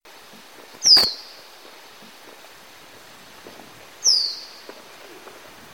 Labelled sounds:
Long-tailed Starling (Aplonis magna)
- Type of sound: call
- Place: Biak, Indonesia
- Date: 2019-08-21 11:22